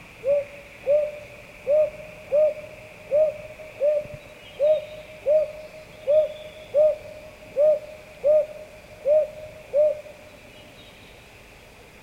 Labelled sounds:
Northern Boobook (Ninox japonica)
- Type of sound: song